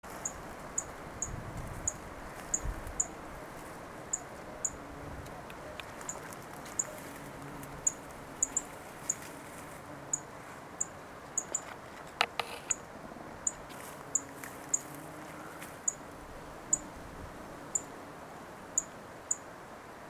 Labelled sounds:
Rustic Bunting (Emberiza rustica)
- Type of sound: alarm call
- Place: Momskiy Natsional'nyy Ulus, Sakha Republic, Russian Federation
- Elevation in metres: 420
- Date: 2021-06-17 09:00